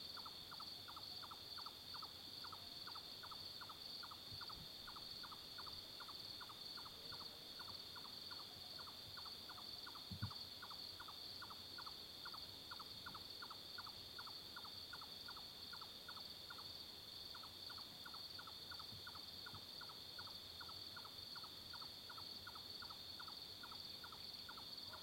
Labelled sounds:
Red-necked Nightjar (Caprimulgus ruficollis)
- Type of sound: song